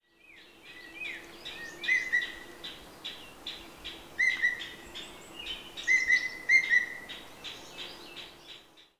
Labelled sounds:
Levaillant's Woodpecker (Picus vaillantii)
- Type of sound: call
- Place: Ain Draham, Jendouba, Tunisia
- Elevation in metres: 600
- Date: 2015-05-13 16:30